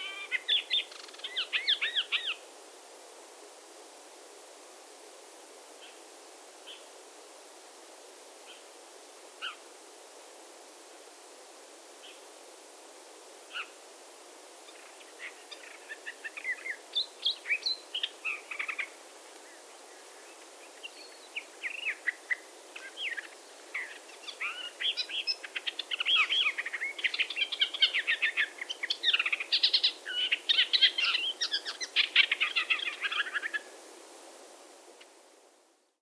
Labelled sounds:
Thick-billed Warbler (Arundinax aedon)
- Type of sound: song